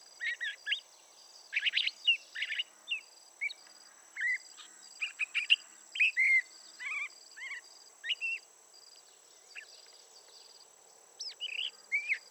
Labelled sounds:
Crissal Thrasher (Toxostoma crissale)